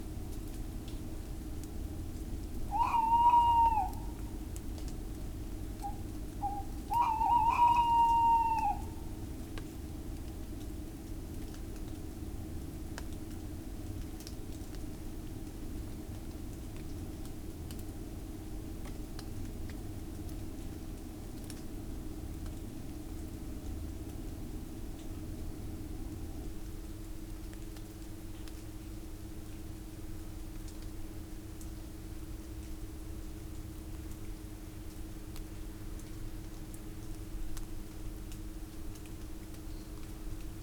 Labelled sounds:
Tawny Owl (Strix aluco)
- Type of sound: call
- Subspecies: aluco
- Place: Ryedale District, (near Helperthorpe), North Yorkshire, England, United Kingdom
- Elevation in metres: 90
- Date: 2020-11-28 21:48